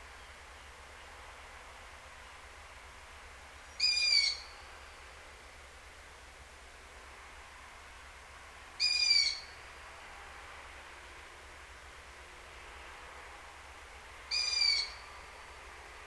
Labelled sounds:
Long-eared Owl (Asio otus)